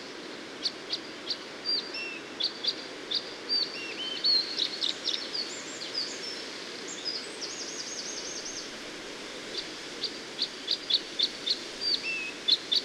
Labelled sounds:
Blyth's Reed Warbler (Acrocephalus dumetorum)
- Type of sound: song